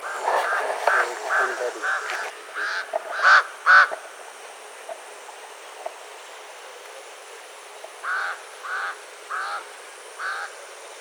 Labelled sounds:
Pied Crow (Corvus albus)
- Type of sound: call, flight call
- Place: Erunwon (near Ijebu Ode), Ijebu ode, Ogun State, Nigeria
- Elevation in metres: 70
- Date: 2018-02-02 18:00